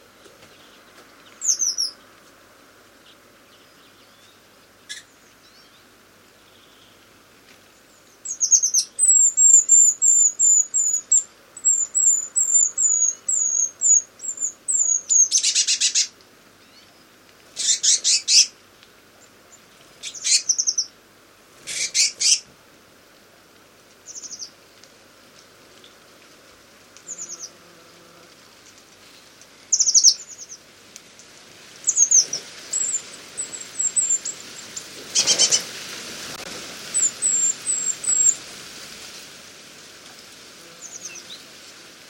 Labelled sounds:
Eurasian Blue Tit (Cyanistes caeruleus)
- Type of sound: alarm call, call
- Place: Straumsbukta SNI, Norway
- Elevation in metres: 10
- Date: 2014-09-21 10:00
- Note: Bird banded/ringed